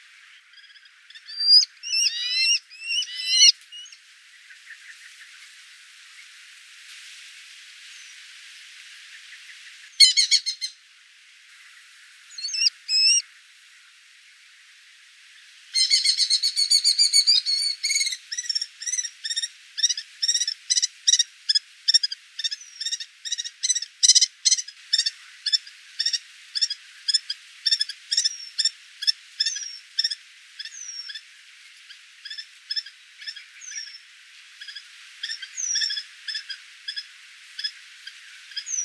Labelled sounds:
Red-footed Falcon (Falco vespertinus)
- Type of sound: call
- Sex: female, male
- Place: Comuna Maliuc, Județul Tulcea, Romania
- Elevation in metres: 0
- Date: 2014-05-09 11:30